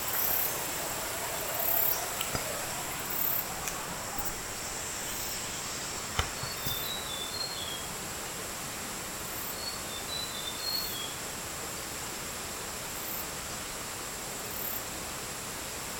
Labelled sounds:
Brown Fulvetta (Alcippe brunneicauda)
- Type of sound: song
- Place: Paya Maga, Sarawak, Borneo, Malaysia
- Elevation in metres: 800
- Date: 2018-05-05 07:30